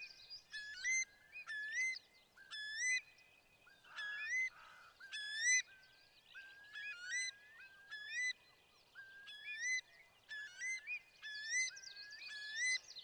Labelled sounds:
Eurasian Curlew (Numenius arquata)